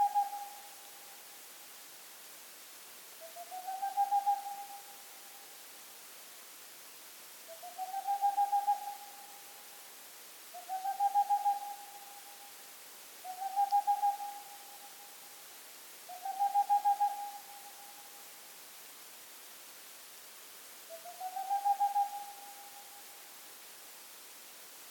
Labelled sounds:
Boreal Owl (Aegolius funereus)
- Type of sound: song